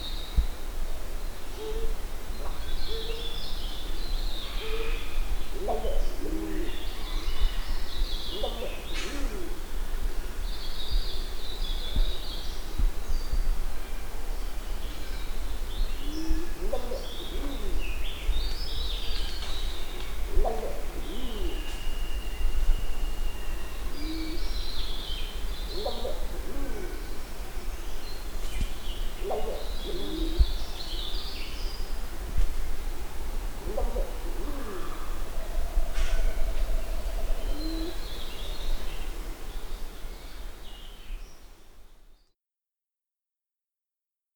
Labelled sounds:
Wompoo Fruit Dove (Ptilinopus magnificus)
- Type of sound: song